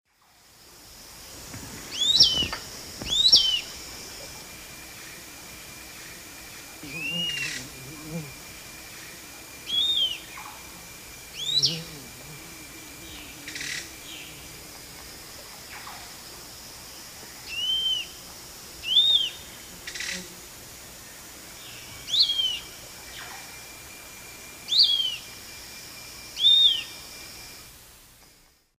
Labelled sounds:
Zimmer's Flatbill (Tolmomyias assimilis)
- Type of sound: song
- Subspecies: obscuriceps
- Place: Sucumbíos: 'La Selva Jungle Lodge', n bank Río Napo, Ecuador
- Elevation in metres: 220